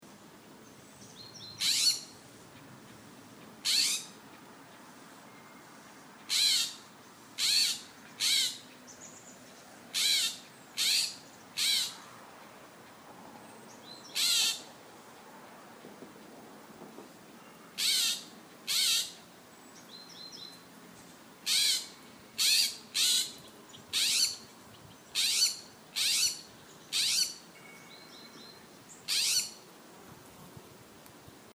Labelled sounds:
California Scrub Jay (Aphelocoma californica)
- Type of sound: call
- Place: Moraga, Contra Costa County, California, United States
- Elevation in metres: 200
- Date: 2015-08-15 11:55
- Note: The vocalizing bird was projecting the call to something on the ground in the underbrush, in a heavily wooded area near the water. This recording was made with my iPhone, amplified by Audacity